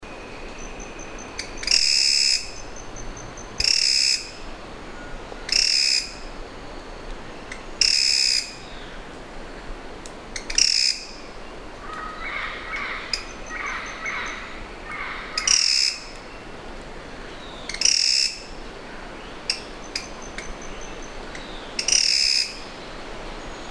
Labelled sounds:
Snethlage's Tody-Tyrant (Hemitriccus minor)
- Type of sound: song
- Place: Parauapebas, Para, Brazil
- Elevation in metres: 650
- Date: 2011-09-11 09:00